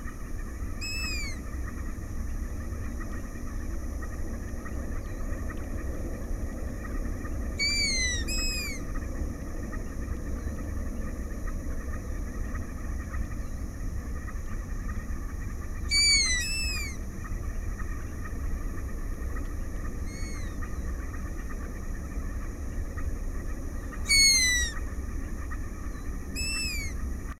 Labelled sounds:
Striped Owl (Asio clamator)
- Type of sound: call